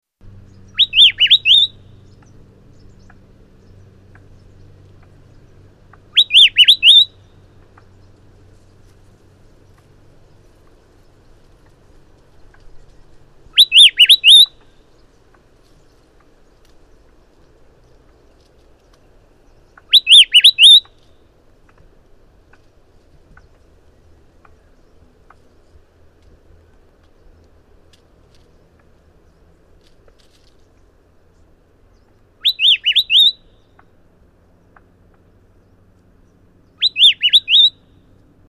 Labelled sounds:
Tawny-breasted Wren-Babbler (Spelaeornis longicaudatus)
- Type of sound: song
- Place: Shillong, Meghalaya, India
- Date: 2006-02-22